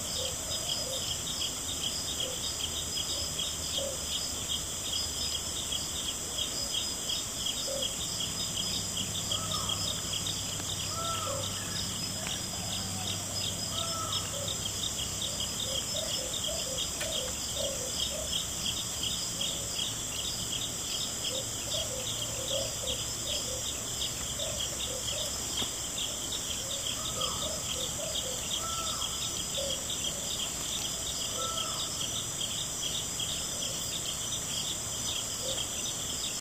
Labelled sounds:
Russet-crowned Motmot (Momotus mexicanus)
- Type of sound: song